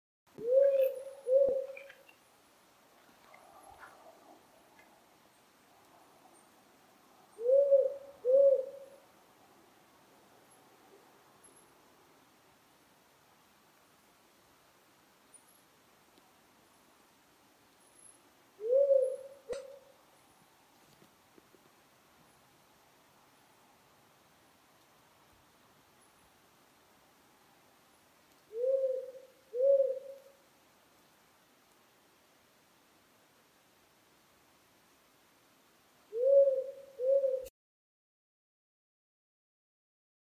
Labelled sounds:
Powerful Owl (Ninox strenua)
- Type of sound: call
- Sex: female
- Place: Upper Kangaroo Valley, Municipality of Kiama, New South Wales, Australia
- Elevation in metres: 380
- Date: 2017-10-24 20:30
- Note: Post Edit: High Pass Filter 250hrz. Normalization at -36b. Forest habitat . The owl began to call at 20:30 and continued for approximately 30 minutes with short intervals between each double "whoo, whoo" call